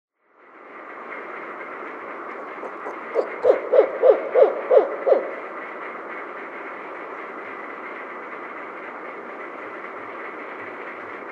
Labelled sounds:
Rufous-legged Owl (Strix rufipes)
- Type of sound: song
- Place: PN Puyehue-Aguas Calientes, X Región, Chile
- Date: 2018-12-03 21:30